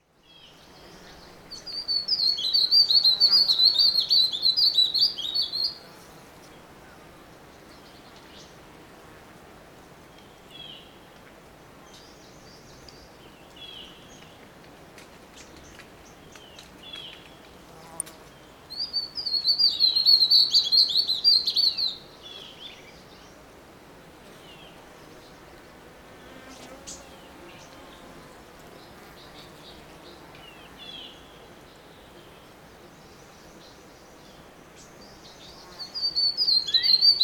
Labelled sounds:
Verditer Flycatcher (Eumyias thalassinus)
- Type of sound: song
- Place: Rasuwa (near Chandanbari), Bagmati, Central Region, Nepal
- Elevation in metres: 2100
- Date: 2013-03-05 10:30